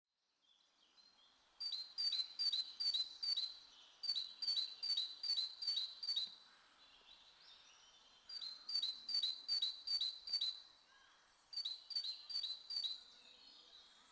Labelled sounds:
Great Tit (Parus major)
- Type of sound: song
- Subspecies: newtoni
- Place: Buxton Country Park, Derbyshire, England, United Kingdom
- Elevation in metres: 360
- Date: 2021-02-21 10:30